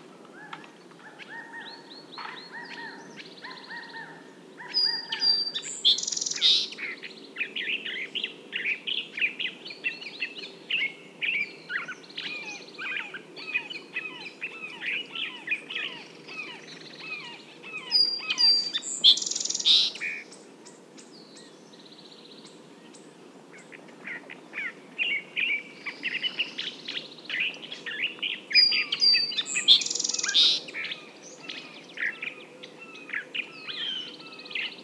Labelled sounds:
California Thrasher (Toxostoma redivivum)
- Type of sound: song